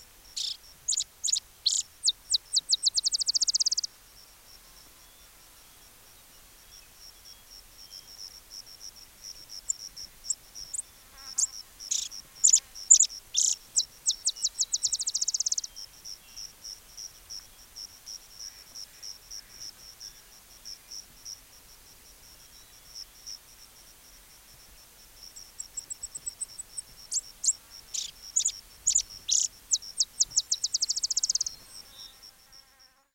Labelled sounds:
Botteri's Sparrow (Peucaea botterii)
- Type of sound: song